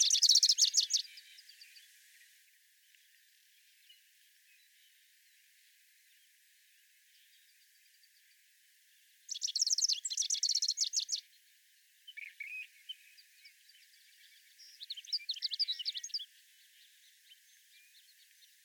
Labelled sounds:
Rufous-crowned Sparrow (Aimophila ruficeps)
- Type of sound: song